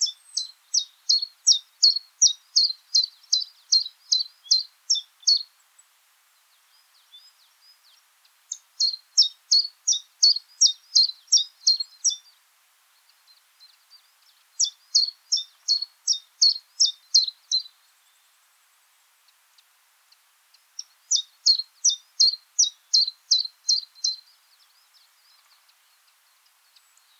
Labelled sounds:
Common Chiffchaff (Phylloscopus collybita)
- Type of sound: song